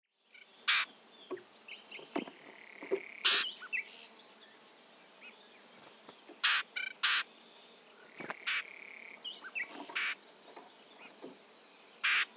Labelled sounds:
Common Whitethroat (Curruca communis)
- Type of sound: call
- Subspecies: icterops
- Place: Darkesh, Maneh Va Samalqan, North Khorasan Province, Iran
- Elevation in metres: 1200
- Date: 2022-04-30 10:00